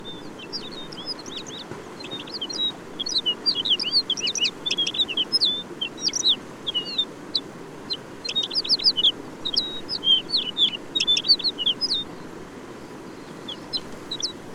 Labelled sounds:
Altai Accentor (Prunella himalayana)
- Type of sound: song, subsong
- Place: Machhaphuchhare Base Camp, Nepal
- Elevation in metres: 3700
- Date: 2011-03-24 07:00
- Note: See also the remarks of XC118671. This may be a different individual however